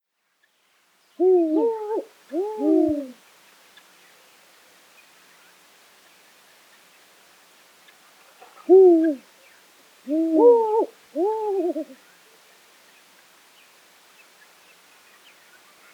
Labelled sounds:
Spotted Eagle-Owl (Bubo africanus)
- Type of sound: call
- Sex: female, male
- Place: Lichtenburg, Ngaka Modiri Molema, North West, South Africa
- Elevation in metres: 1600
- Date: 2019-05-28 06:30
- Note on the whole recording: Male and female calling to each other room telephone pole